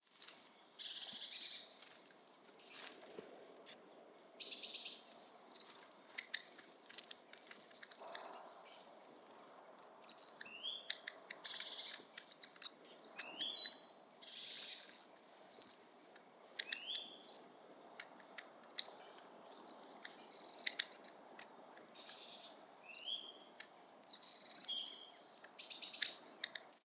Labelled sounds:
Hawfinch (Coccothraustes coccothraustes)
- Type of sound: call
- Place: Baggböle, Umeå, Västerbottens län, Sweden
- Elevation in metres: 10
- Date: 2022-03-07 09:00